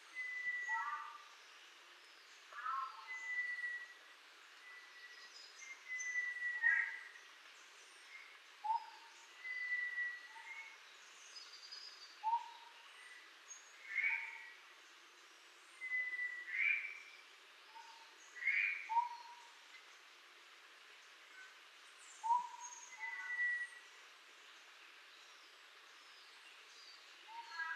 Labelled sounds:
Blue-throated Motmot (Aspatha gularis)
- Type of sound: call